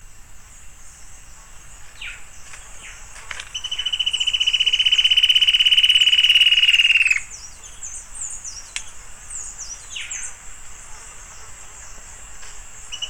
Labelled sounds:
White-browed Antbird (Myrmoborus leucophrys)
- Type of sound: song
- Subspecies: angustirostris
- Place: Lower Rio Caura area, Bolivar, Venezuela
- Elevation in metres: 50
- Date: 1997-03-24 16:00
- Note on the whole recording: ID certainty 100%. (Archiv. tape 57 side A track 17 seq. A)